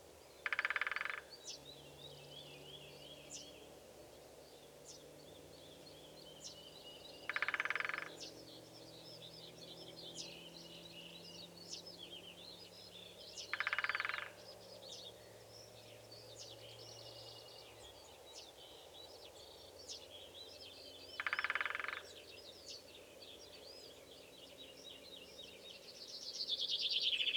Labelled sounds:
Great Spotted Woodpecker (Dendrocopos major)